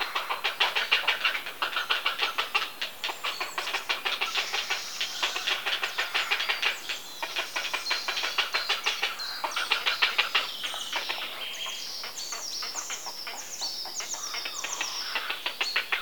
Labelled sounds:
Grey Heron (Ardea cinerea)